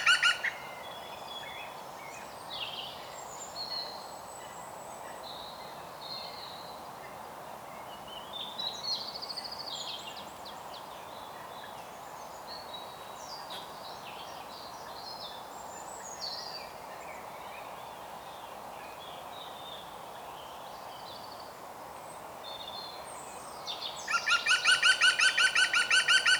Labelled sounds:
European Green Woodpecker (Picus viridis)